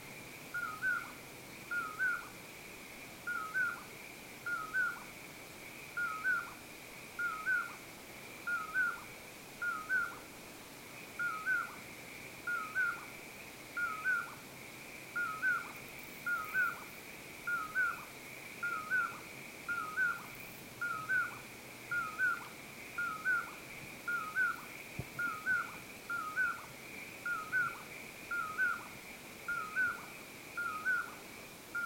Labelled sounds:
Common Poorwill (Phalaenoptilus nuttallii)
- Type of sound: song